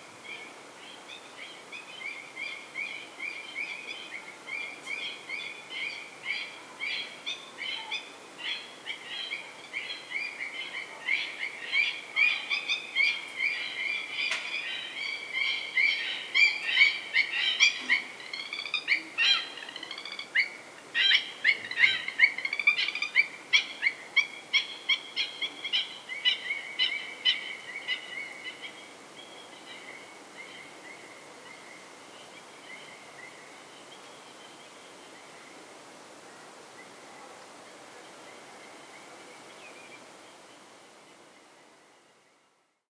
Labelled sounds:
Black-winged Stilt (Himantopus himantopus)
- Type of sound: nocturnal flight call